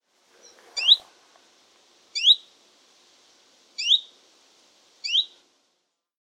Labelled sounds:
Common Chiffchaff (Phylloscopus collybita)
- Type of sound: call
- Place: Överrödå, Umeå, Västerbottens län, Sweden
- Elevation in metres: 280
- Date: 2020-08-20 09:00